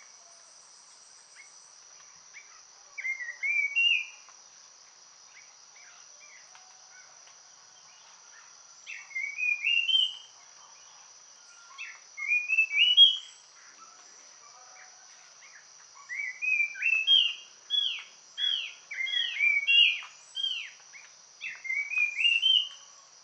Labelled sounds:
Sulawesi Babbler (Pellorneum celebense)
- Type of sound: song